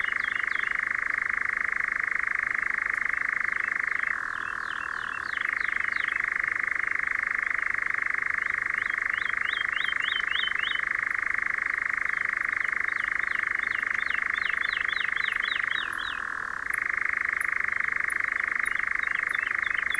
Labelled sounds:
European Nightjar (Caprimulgus europaeus)
- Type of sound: song